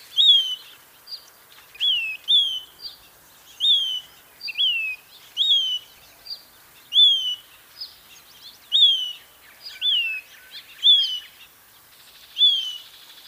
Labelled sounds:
Say's Phoebe (Sayornis saya)